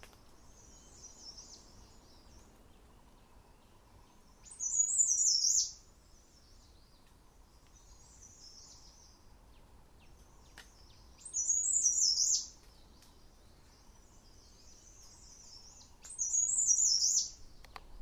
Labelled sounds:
Hainan Leaf Warbler (Phylloscopus hainanus)
- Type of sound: song